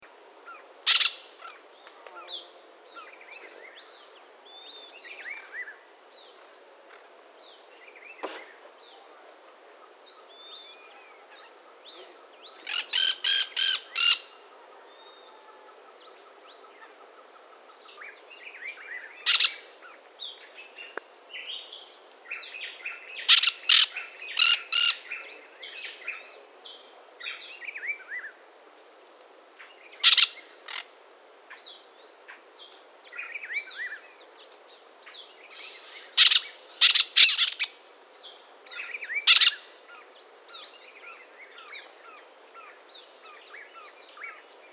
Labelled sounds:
Brown-throated Parakeet (Eupsittula pertinax)
- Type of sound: call
- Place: Rio Caura south of Maripa, Bolivar, Venezuela
- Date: 2007-05-01 13:30
- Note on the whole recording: calls from two perched birds